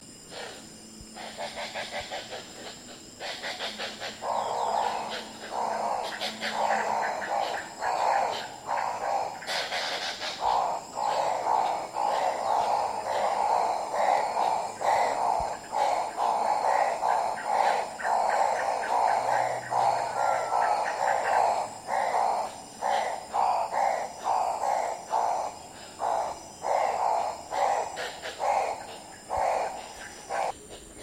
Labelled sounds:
Yellow-billed Turaco (Tauraco macrorhynchus)
- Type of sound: call
- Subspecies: macrorhynchus
- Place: Parc National du Banco, Ivory Coast
- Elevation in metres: 30
- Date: 2015-12-13 10:00
- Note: Half a dozen birds vocalizing